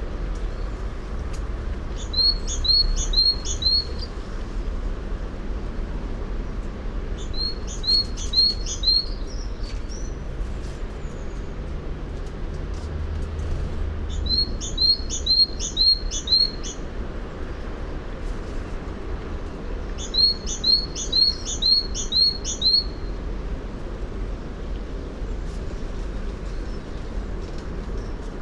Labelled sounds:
Great Tit (Parus major)
- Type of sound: song